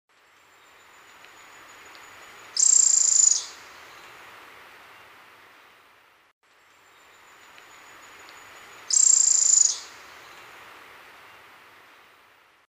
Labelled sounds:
Bronze-olive Pygmy Tyrant (Pseudotriccus pelzelni)
- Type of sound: song
- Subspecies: annectens
- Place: Esmeraldas: El Cristal Alto, Río Pachamama valley, Ecuador
- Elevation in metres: 1250